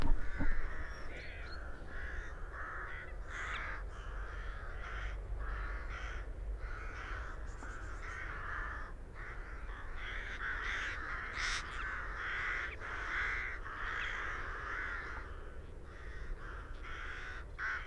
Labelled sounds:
Rook (Corvus frugilegus)
- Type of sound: call, flight call
- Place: Ryedale District (near West Lutton), North Yorkshire, England, United Kingdom
- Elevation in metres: 90
- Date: 2017-01-17 08:55